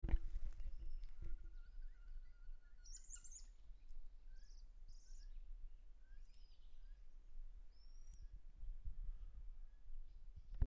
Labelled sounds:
Eurasian Pygmy Owl (Glaucidium passerinum)
- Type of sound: mating
- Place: Kriens, Luzern, Luzern, Switzerland
- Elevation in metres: 1370
- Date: 2019-03-24 07:00
- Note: mountain forest (Picea abies, Pinus sylvestris)